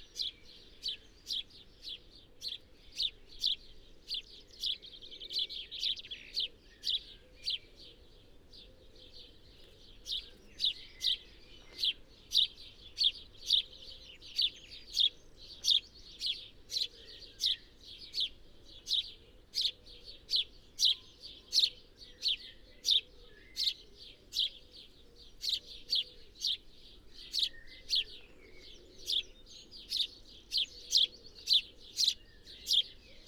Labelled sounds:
House Sparrow (Passer domesticus)
- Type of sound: song